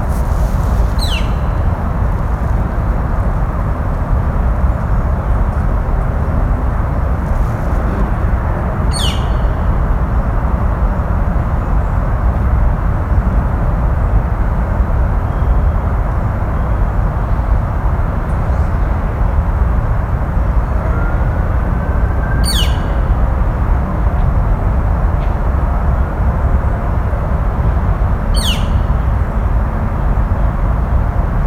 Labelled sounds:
Northern Flicker (Colaptes auratus)
- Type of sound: call
- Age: adult
- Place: Île Perry, Montréal, Québec, Canada
- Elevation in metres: 30
- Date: 2022-10-12 08:06
- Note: Urban park with large deciduous trees on lawn. Small island in Rivière des Prairies 12oC, cloudy, calm. Noisy urban environment (65 dB) Solitary bird perched 8 meters above ground at the summit of a large dead tree. Bird flies away at the end of the recording